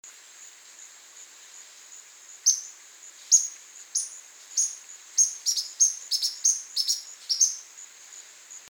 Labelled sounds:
Spotted Tody-Flycatcher (Todirostrum maculatum)
- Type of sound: song
- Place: Pousada Thaimaçu. Rio São Benedito, Brazil
- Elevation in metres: 170
- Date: 2003-04-09 16:17
- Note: two birds in secondary growth beside river